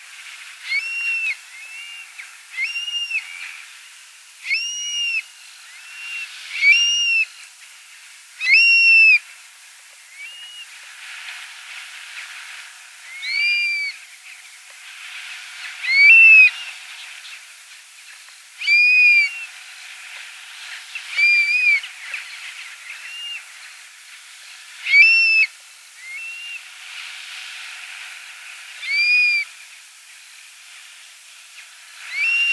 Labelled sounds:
Eurasian Stone-curlew (Burhinus oedicnemus)
- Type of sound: flight call
- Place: Bezouce, Gard, Occitanie, France
- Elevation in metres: 70
- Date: 2017-04-10 20:00